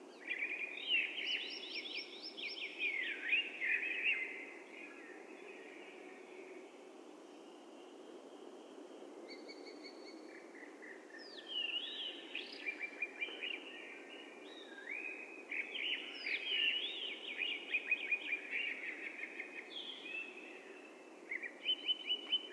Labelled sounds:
Chinese Blackbird (Turdus mandarinus)
- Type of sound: dawn song